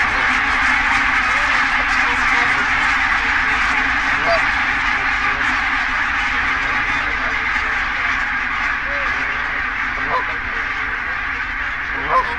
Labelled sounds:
Barnacle Goose (Branta leucopsis)